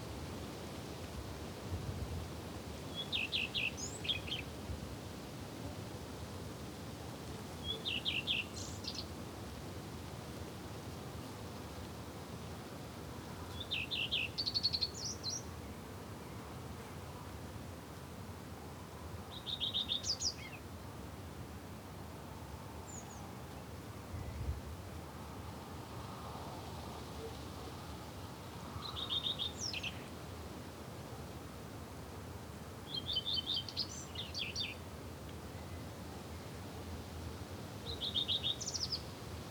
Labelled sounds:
Common Redstart (Phoenicurus phoenicurus)
- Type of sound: song